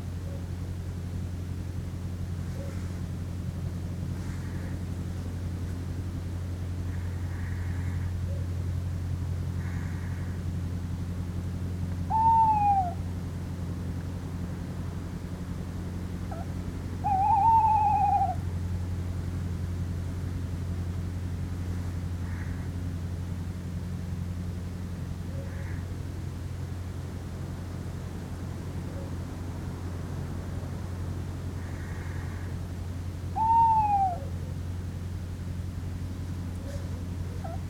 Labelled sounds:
Tawny Owl (Strix aluco)
- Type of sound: song